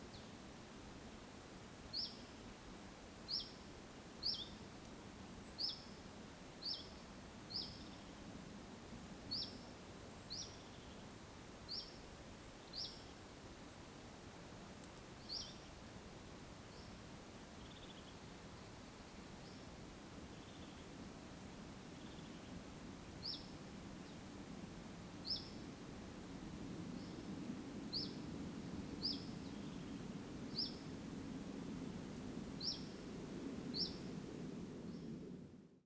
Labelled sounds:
Common Chiffchaff (Phylloscopus collybita)